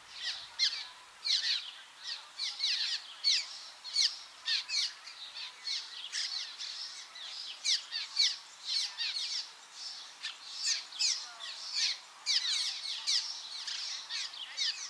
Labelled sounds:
American Cliff Swallow (Petrochelidon pyrrhonota)